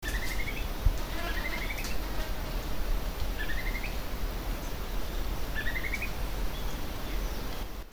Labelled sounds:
Plain Antvireo (Dysithamnus mentalis)
- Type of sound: song
- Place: RPPN Prima Luna, Nova Trento, Santa Catarina, Brazil
- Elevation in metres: 550
- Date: 2010-02-11 07:00